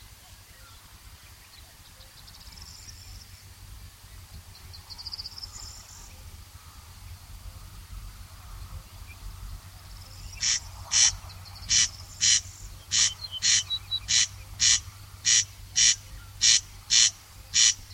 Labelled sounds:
Corn Crake (Crex crex)
- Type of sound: song